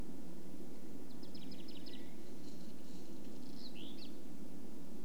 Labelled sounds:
Black Redstart (Phoenicurus ochruros)
- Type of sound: song
- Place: Beaumont-lès-Valence, Drôme, Auvergne-Rhône-Alpes, France
- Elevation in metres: 150
- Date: 2020-03-25 04:29
- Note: No filter - SM4